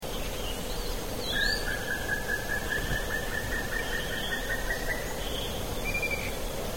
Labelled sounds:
Brown Tinamou (Crypturellus obsoletus)
- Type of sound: song
- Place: Serranía Pilón, Pilón Lajas Biosphere Reserve, Beni, Bolivia
- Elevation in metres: 350
- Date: 1996-11-19 16:12
- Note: At 700 m